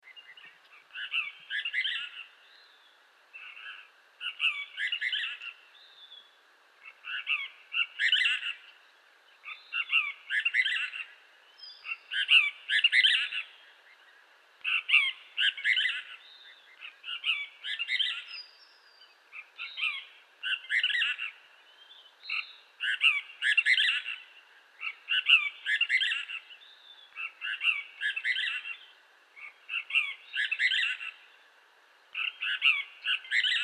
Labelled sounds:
Cassin's Kingbird (Tyrannus vociferans)
- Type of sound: dawn song
- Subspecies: vociferans
- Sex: male
- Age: adult
- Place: Mike's Sky Rancho, Sierra San Pedro Martir, Baja California, Mexico
- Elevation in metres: 1200
- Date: 2021-05-18 05:05
- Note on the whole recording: one of the two recorded the next morning giving dawn song